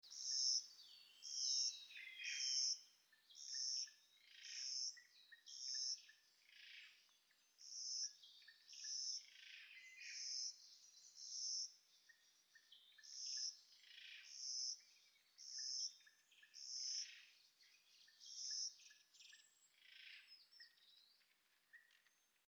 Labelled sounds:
Baikal Bush Warbler (Locustella davidi)
- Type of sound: song
- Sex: male
- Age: adult
- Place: 酒壶坪, Hubei Province Shen Nongjia NR, China
- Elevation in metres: 2000
- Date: 2023-05-13 06:46